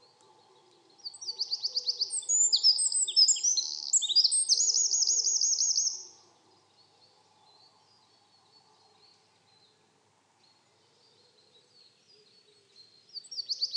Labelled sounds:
Eurasian Wren (Troglodytes troglodytes)
- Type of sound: song